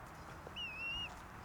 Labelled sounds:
Grey Plover (Pluvialis squatarola)
- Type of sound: call, flight call
- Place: Gmina Rydzyna (near Dąbcze), leszczyński, Wielkopolskie, Poland
- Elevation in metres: 90
- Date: 2020-09-21 18:00
- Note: Small water reservoir (ca 40 ha.) with muddy banks. Recorder Zoom H1N. The same bird as XC590383